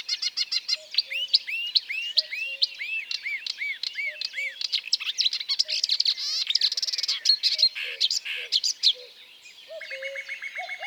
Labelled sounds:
Marsh Warbler (Acrocephalus palustris)